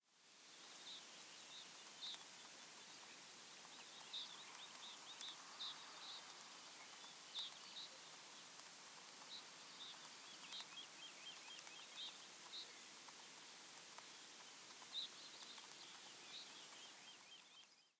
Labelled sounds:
Common Reed Bunting (Emberiza schoeniclus)
- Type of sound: flight call
- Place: Payra-sur-l'Hers, Aude, Occitanie, France
- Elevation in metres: 260
- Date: 2019-10-24 10:25
- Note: Flight calls of (probably 2) birds in active migration. High-pass filtered (1000Hz, 12dB)